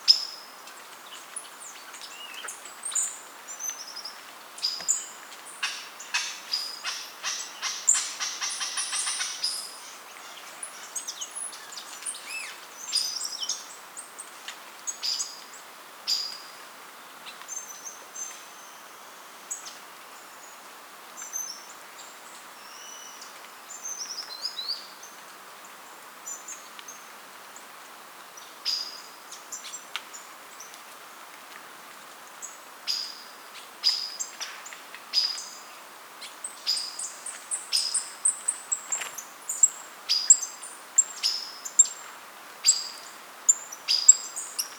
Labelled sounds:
Lineated Foliage-gleaner (Syndactyla subalaris)
- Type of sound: song
- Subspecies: lineata
- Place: Savegre Mountain Lodge, Savegre Valley, San José, Costa Rica
- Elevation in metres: 2500
- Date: 2016-12-15 11:26